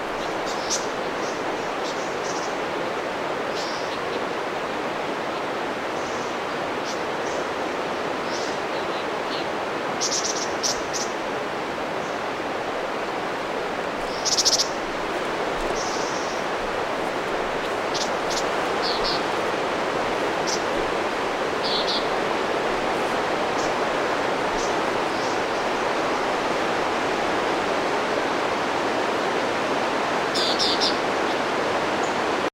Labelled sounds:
Nepal Fulvetta (Alcippe nipalensis)
- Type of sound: song